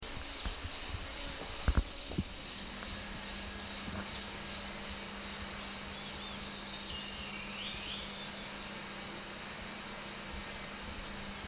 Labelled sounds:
Blue Nuthatch (Sitta azurea)
- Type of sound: call
- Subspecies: expectata
- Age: adult
- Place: Telecom loop. Fraser's Hill (Bukit Fraser), Pahang, Malaysia
- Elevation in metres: 1300
- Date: 2022-06-02 07:00